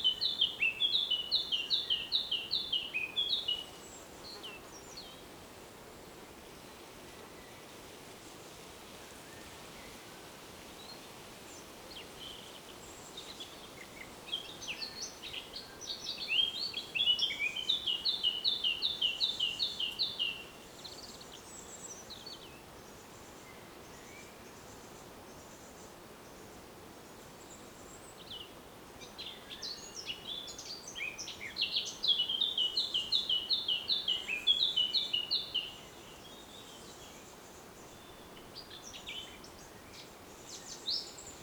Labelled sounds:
Eurasian Blackcap (Sylvia atricapilla)
- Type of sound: song